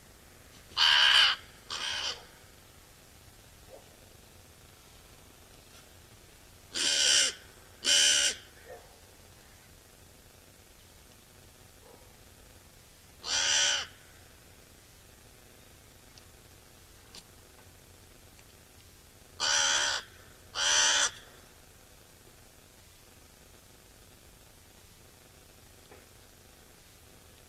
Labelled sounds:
Hooded Crow (Corvus cornix)